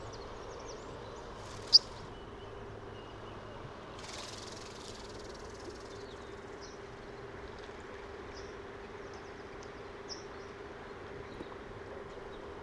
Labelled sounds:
White-throated Dipper (Cinclus cinclus)
- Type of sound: flight call
- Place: Station Cross (near Blarney), Cork, County Cork, Ireland
- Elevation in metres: 40
- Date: 2022-01-30 10:00